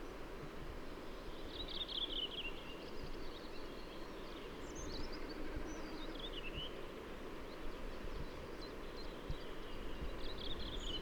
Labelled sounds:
Common Snipe (Gallinago gallinago)